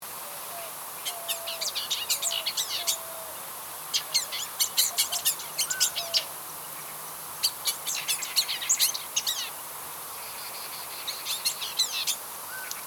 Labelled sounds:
Bell's Vireo (Vireo bellii)
- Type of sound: song, subsong
- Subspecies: arizonae
- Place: Planet Ranch, La Paz County, Arizona, United States
- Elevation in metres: 180
- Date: 2022-05-13 07:00
- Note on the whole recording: About 5m away in mesquite